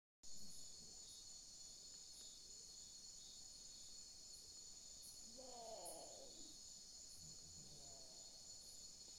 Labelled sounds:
Great Potoo (Nyctibius grandis)
- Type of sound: call, duet, nocturnal flight call
- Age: adult
- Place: Chepigana District (near Garachine), Darién Province, Panama
- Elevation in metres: 30
- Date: 2021-03-19 19:30